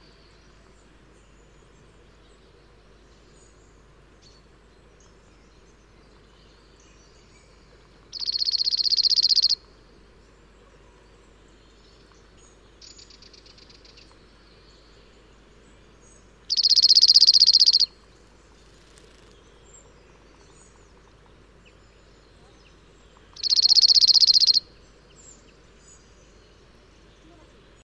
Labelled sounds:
Cirl Bunting (Emberiza cirlus)
- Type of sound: song